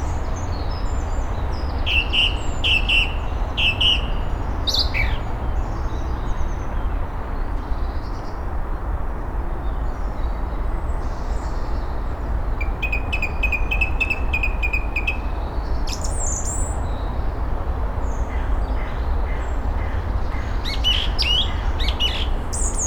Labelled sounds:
Song Thrush (Turdus philomelos)
- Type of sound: song